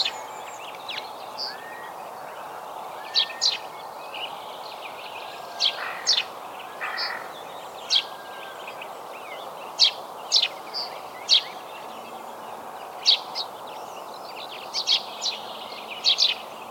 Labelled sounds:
Eurasian Tree Sparrow (Passer montanus)
- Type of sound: song